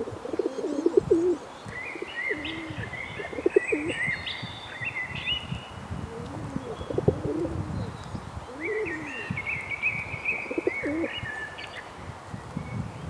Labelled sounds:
Rock Dove (Columba livia)
- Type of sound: call